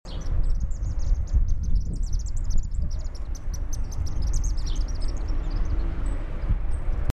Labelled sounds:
Sick's Swift (Chaetura meridionalis)
- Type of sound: flock overhead
- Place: Encarnacion, Dep Itapua, Paraguay
- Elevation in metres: 0
- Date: 2008-10-02